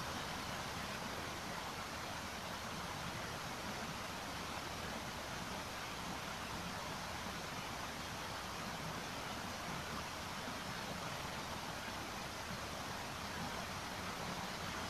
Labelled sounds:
European Green Woodpecker (Picus viridis)
- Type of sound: call